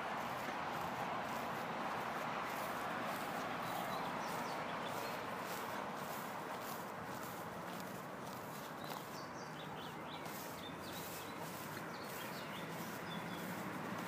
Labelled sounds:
European Pied Flycatcher (Ficedula hypoleuca)
- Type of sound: song